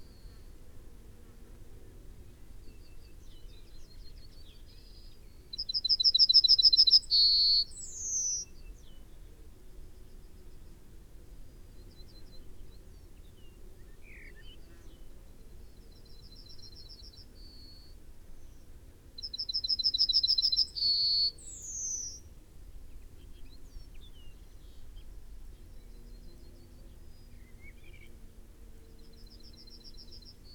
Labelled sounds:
Yellowhammer (Emberiza citrinella)
- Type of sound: song